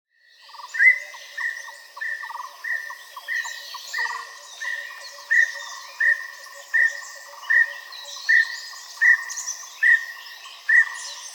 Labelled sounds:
Blue-eared Barbet (Psilopogon duvaucelii)
- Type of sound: call
- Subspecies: duvaucelii
- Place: Fraser's Hill, Pahang, Malaysia
- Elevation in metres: 1200
- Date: 2019-09-12 08:00